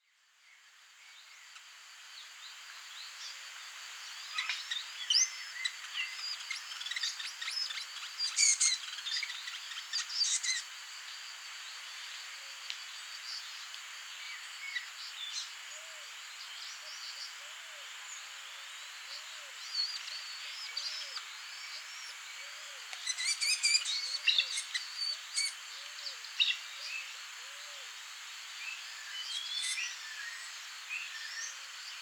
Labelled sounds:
Pale-headed Jacamar (Brachygalba goeringi)
- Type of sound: song
- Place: Finca La Envidia, Vereda Puna Puna, Tame, Arauca, Colombia
- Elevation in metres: 305
- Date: 2015-04-02 10:15